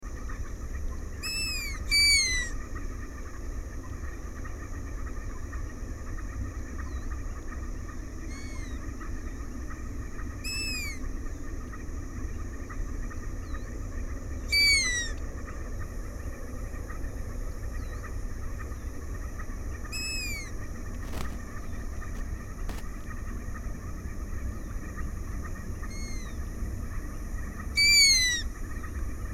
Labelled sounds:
Striped Owl (Asio clamator)
- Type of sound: call
- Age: juvenile
- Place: Minatitlan, refineria de SAnta Alejandrina, Veracruz, Mexico
- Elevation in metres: 40
- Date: 2013-04-15 22:00
- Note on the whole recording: three baby Striped Owl perched front of me, and recording from 4 metres of distance